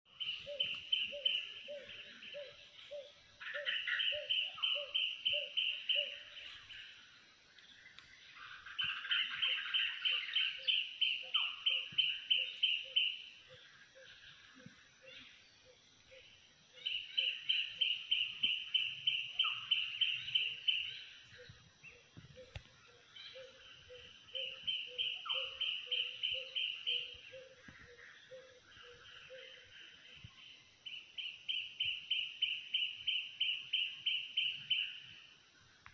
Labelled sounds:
Black-headed Apalis (Apalis melanocephala)
- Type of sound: song
- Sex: male
- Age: adult
- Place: Chama forest, Meru, Arusha Region, Tanzania
- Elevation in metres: 1300
- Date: 2020-10-22 10:14